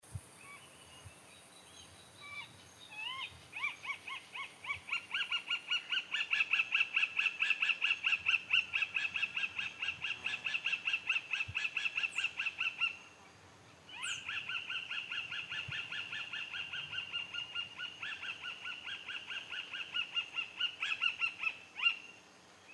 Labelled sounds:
Roadside Hawk (Rupornis magnirostris)
- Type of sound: song
- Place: Rio Preto, Itanhaém, São Paulo, Brazil
- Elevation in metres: 20
- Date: 2016-12-18 11:00